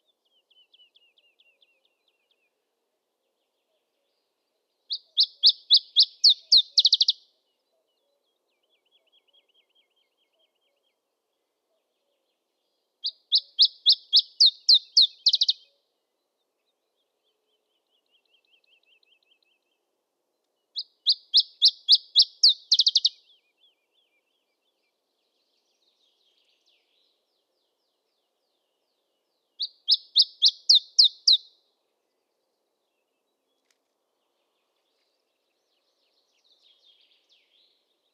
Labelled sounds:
Iberian Chiffchaff (Phylloscopus ibericus)
- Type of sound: song